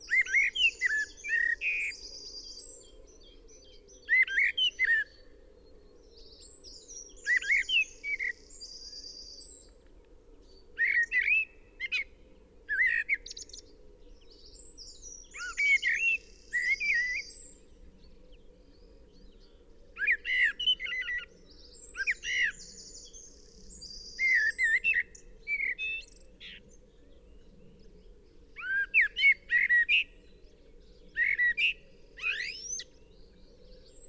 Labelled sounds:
Common Blackbird (Turdus merula)
- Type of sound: song